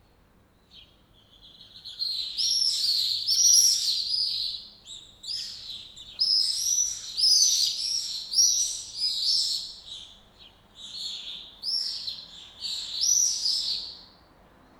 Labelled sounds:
Pallid Swift (Apus pallidus)
- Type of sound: call, flight call
- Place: Coria del Río, Sevilla, Andalucía, Spain
- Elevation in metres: 0
- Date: 2018-06-16 08:00
- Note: Communicaton between flying birds and those in the nests